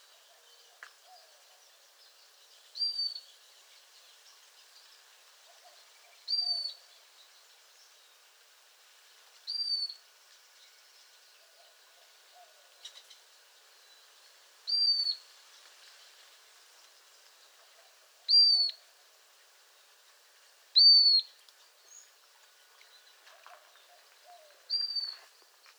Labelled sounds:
Northern Beardless Tyrannulet (Camptostoma imberbe)